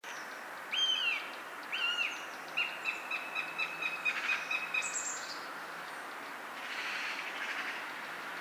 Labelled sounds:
Northern Goshawk (Accipiter gentilis)
- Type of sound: call
- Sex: female
- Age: adult
- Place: D, NW, LEV, Opladen. Imbacher Weg, Garten und Gartenbrachen, Germany
- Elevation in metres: 80
- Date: 2019-12-18 11:40